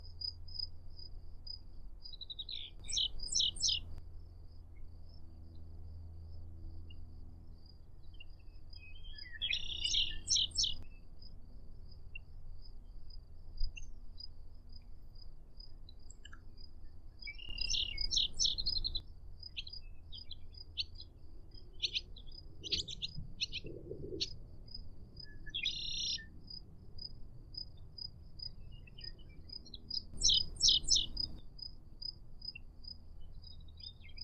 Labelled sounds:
Dickcissel (Spiza americana)
- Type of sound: call
- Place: Valle de Oro National Wildlife Refuge, Bernalillo County, New Mexico, United States
- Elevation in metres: 1500
- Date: 2016-06-10 09:30
- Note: Individual calling from mixed vegetation field in a continuing location. Alfalfa and other species. Red-winged Blackbirds, and Common Yellowthroats vocalizing nearby, along with some undetermined species call-notes. Two individuals had been noted at this location previously, but only one heard today. A surveying crew was making its way towards the bird's location as I recorded, which had an influence, as the bird ceased calling soon after this recording was made. Location is in flight path of ABQ airport. Sunny day, temps in high 70s to low 80s (F) at time of recording, little wind. Recording modified as follows: noise dampened, and calls of Dickcissel slightly amplified afterwards, using Audacity. This is a fairly quiet call, and easy to overlook if not within 200 feet of bird (if not inaudible). Call is a three-part call: dik (pause) dik-dik, lasting about 0.75 seconds per call, with about a 5 second interval between. The "dik" portion appears to be comprised of four closely-spaced elements, which to human ears sound like one element (from sonogram using Raven Pro)